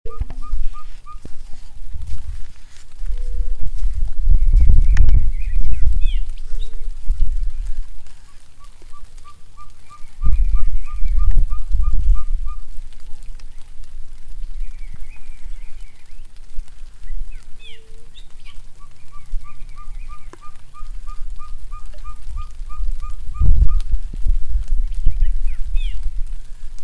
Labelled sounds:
Ferruginous Pygmy Owl (Glaucidium brasilianum)
- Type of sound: song
- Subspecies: medianum
- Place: Boca de Camarones, La Guajira, Colombia
- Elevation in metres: 0
- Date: 2017-01-24 06:30